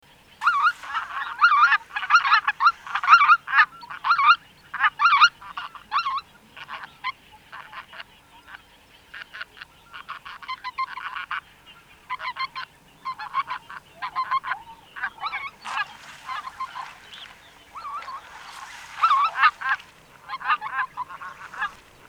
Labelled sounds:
Greater White-fronted Goose (Anser albifrons)
- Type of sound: call
- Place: Freshwater Lake, Barrow, North Slope Borough, Alaska, United States
- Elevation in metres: 10
- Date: 2013-06-11 23:00
- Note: natural vocalizations; calls from a pair of birds flying over